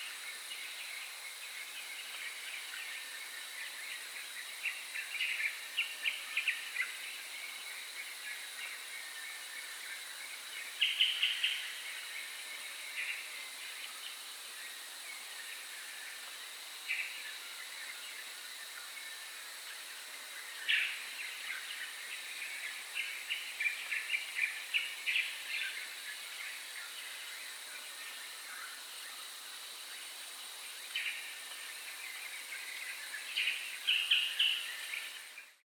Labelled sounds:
Yellow-whiskered Greenbul (Eurillas latirostris)
- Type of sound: call